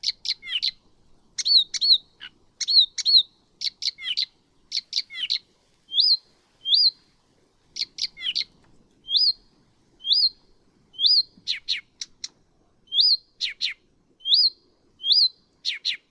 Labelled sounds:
Blyth's Reed Warbler (Acrocephalus dumetorum)
- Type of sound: song